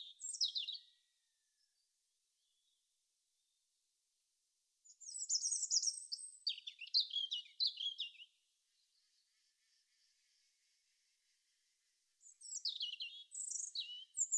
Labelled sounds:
European Robin (Erithacus rubecula)
- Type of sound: song